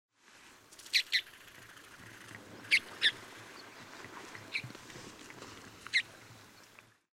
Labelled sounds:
Brandt's Mountain Finch (Leucosticte brandti)
- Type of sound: call
- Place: Er La pass, Qinghai, China
- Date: 2019-07-11 10:00